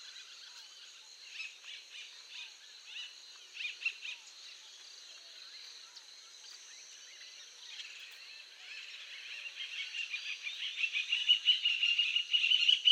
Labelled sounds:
Roadside Hawk (Rupornis magnirostris)
- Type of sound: call